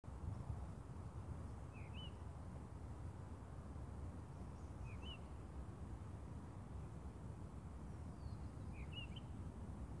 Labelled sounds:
Cape Robin-Chat (Cossypha caffra)
- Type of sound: call, song
- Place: Cavalli Wine and Stud Farm, Western Cape, South Africa
- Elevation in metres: 130
- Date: 2016-01-27 09:00